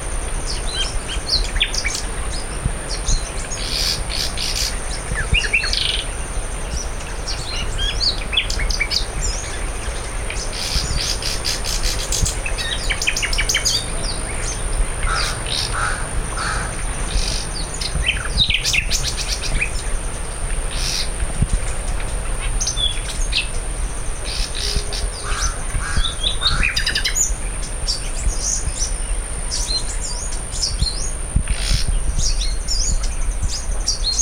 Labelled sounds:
Common Nightingale (Luscinia megarhynchos)
- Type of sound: song